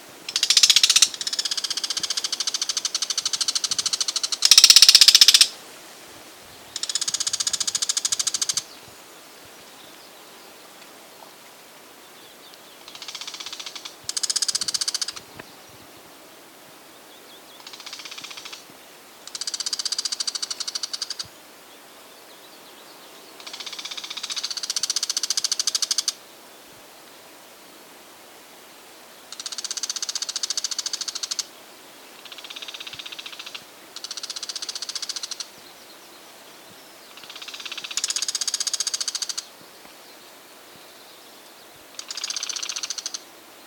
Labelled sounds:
Bull-headed Shrike (Lanius bucephalus)
- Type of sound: call
- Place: Pyeongchang-gun, Gangwon-do, South Korea
- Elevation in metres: 1500
- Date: 2021-07-02 08:54